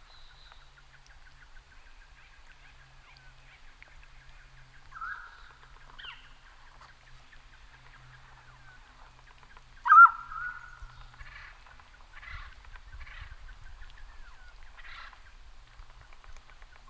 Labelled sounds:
Mountain Quail (Oreortyx pictus)
- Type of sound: song